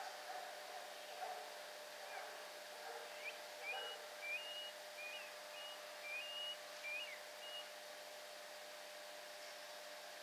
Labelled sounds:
Eurasian Stone-curlew (Burhinus oedicnemus)
- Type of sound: flight call, nocturnal flight call
- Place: Aljarafe (near Sanlúcar la Mayor), Sevilla, Andalucía, Spain
- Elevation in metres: 140
- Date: 2024-03-17 21:50
- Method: in the hand